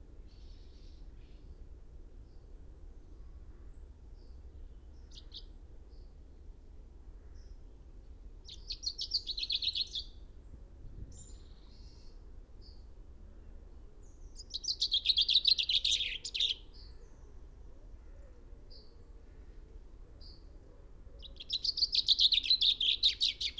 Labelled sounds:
Common Chaffinch (Fringilla coelebs)